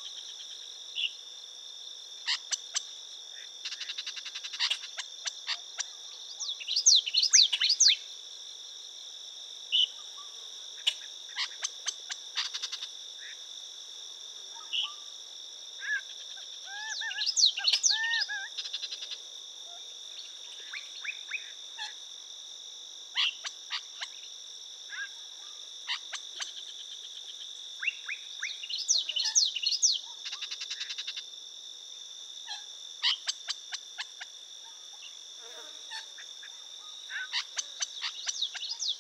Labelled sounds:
Gambel's Quail (Callipepla gambelii)